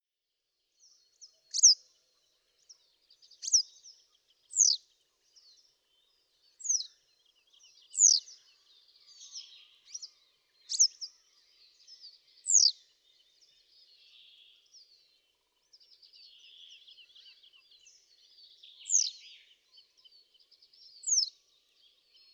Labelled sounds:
Western Yellow Wagtail (Motacilla flava)
- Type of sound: song
- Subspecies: thunbergi
- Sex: male
- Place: Stensjön, Bjuråker, Hälsingland, Sweden
- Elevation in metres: 340
- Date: 2021-05-13 08:05
- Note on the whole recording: Recorded: General observations: Mire in an old northern coniferous forest area. Grey-headed wagtail (M. f. thunbergi) sings from a short pine tree. Clear skies. Temperature: 15°C/59 °F. No wind. Other distinguisable species: Sound classification and rendering: NatureGuides, 2020, Birds of Western Palearctic, AppStore. Recording equipment: Dodotronic Hi-sound Stereo AOL Parabolic Microphone, Sony PCM-A10 Recorder